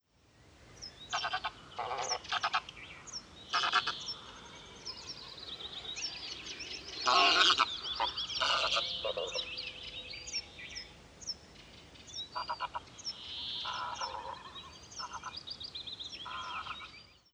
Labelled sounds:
Taiga Bean Goose (Anser fabalis)
- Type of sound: flight call
- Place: Gransjön, Vilhelmina Municipality, Västerbotten County, Sweden
- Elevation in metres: 550
- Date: 2022-06-08 18:30